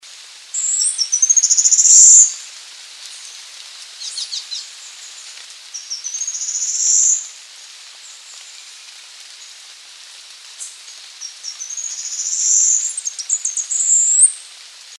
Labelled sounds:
Choco Warbler (Myiothlypis chlorophrys)
- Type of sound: song
- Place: Milpe, Pichincha, Ecuador
- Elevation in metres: 950
- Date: 2002-12-15 07:30
- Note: Three song phrases from one bird, with one phrase from a second bird at the end